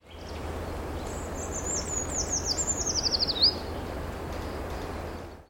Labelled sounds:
Eurasian Treecreeper (Certhia familiaris)
- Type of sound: song
- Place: Berlin, Berlin, Germany
- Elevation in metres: 70
- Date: 2012-04-20 00:00